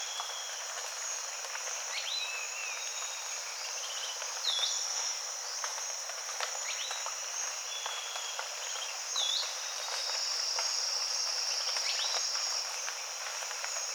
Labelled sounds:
Amazonian Scrub Flycatcher (Sublegatus obscurior)